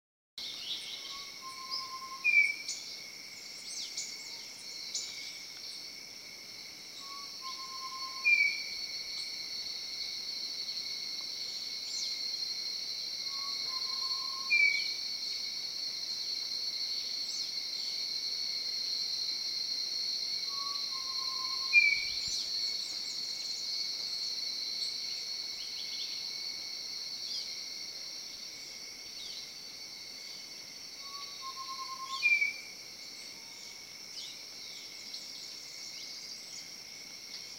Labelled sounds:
Niceforo's Wren (Thryophilus nicefori)
- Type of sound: song
- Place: just outside RNA Reinita Cielo Azul, San Vicente de Chucurí, Santander, Colombia
- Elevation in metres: 1350
- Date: 2014-09-12 09:30